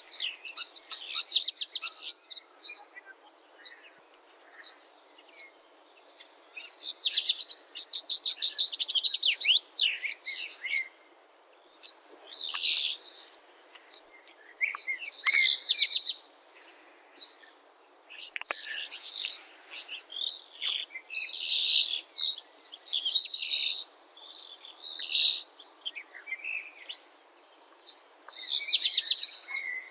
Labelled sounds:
Black Redstart (Phoenicurus ochruros)
- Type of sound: song